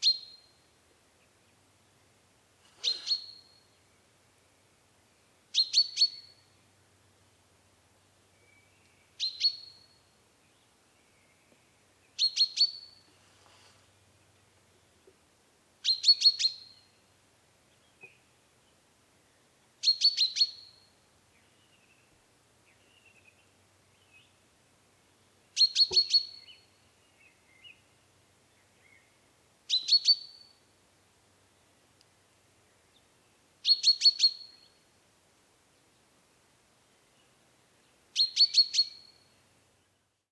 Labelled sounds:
Common Chaffinch (Fringilla coelebs)